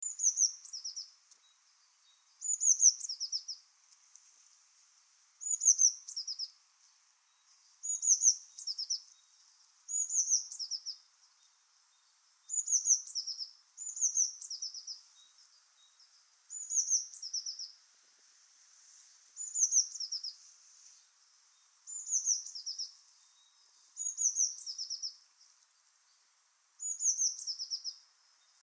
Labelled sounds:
Eurasian Blue Tit (Cyanistes caeruleus)
- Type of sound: call
- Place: Laajakallio, Kirkkonummi, Uusimaa, Finland
- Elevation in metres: 30
- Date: 2013-05-04 14:07
- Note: Highway noise cutted